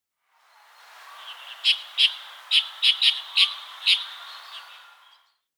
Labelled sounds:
Light-vented Bulbul (Pycnonotus sinensis)
- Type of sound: call
- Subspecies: sinensis
- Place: Tianlin Community, Shanghai, China
- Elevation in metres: 10
- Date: 2021-03-25 08:00